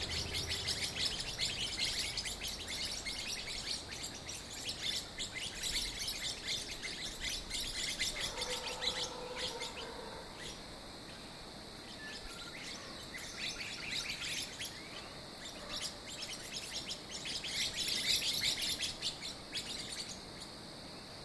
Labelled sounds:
Mexican Parrotlet (Forpus cyanopygius)
- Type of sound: call
- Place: Puerto Los Mazos, Autlan, Jalisco, Mexico
- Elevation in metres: 1325
- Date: 2010-05-25 19:44
- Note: calls of perched feeding flock of up to 12 birds